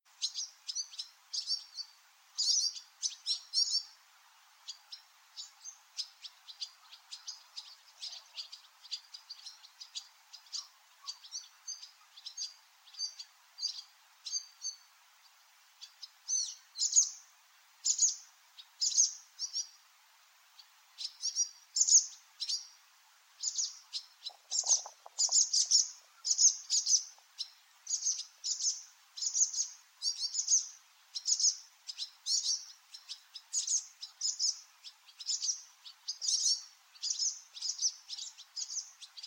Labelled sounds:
Barn Swallow (Hirundo rustica)
- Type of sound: alarm call, call, flight call
- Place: Klakar, Općina Klakar, Brodsko-posavska županija, Croatia
- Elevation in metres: 80
- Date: 2021-08-09 09:00
- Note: HPF 800Hz; cca 30 birds foraging